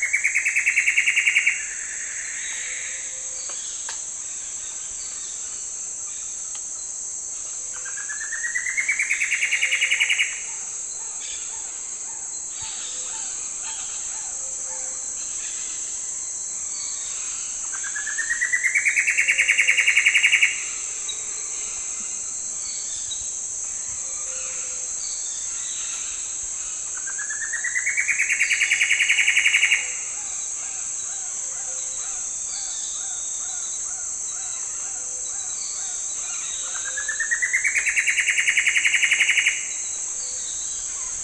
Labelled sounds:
Plumbeous Antbird (Myrmelastes hyperythrus)
- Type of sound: song